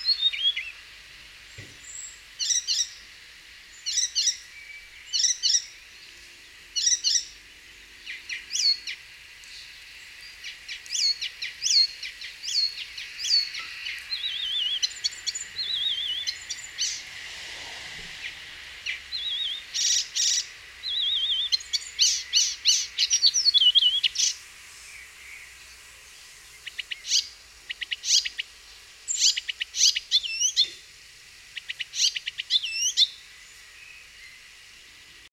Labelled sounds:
Icterine Warbler (Hippolais icterina)
- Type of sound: song